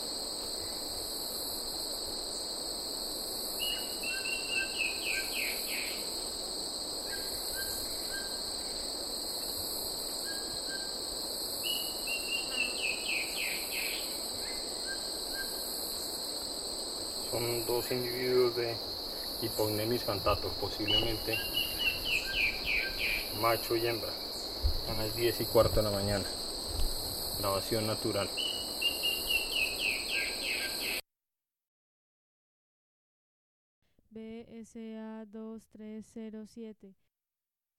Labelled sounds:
Imeri Warbling Antbird (Hypocnemis flavescens)